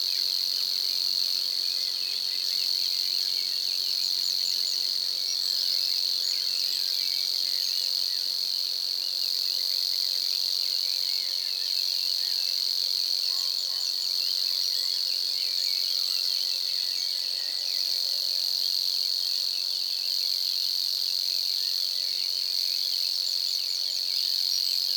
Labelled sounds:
Savi's Warbler (Locustella luscinioides)